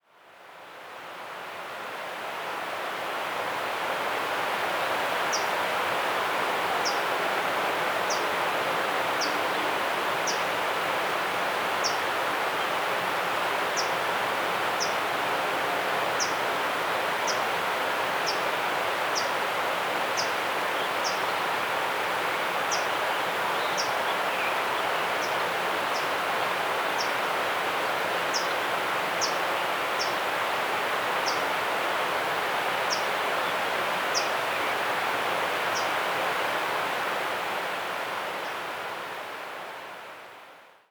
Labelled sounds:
Rufous-collared Sparrow (Zonotrichia capensis)
- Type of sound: call, maipo, river
- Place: Puente Rio Colorado - San Jose de Maipo - RM - Chile, Chile
- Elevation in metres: 900
- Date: 2022-03-22 16:30